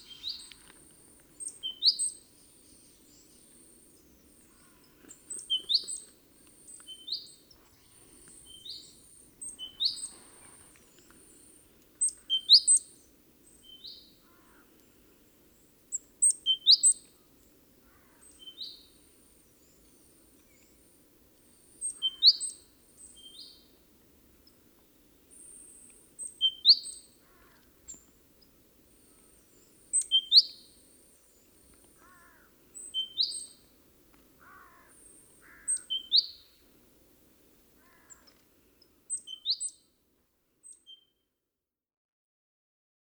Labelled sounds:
Great Tit (Parus major)
- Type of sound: lekking/play